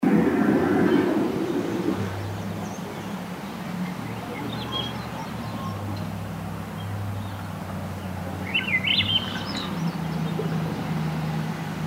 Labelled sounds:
Swainson's Thrush (Catharus ustulatus)
- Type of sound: song
- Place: Green Valley Ranch, Denver County, Colorado, United States
- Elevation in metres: 1700
- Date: 2020-05-28 20:00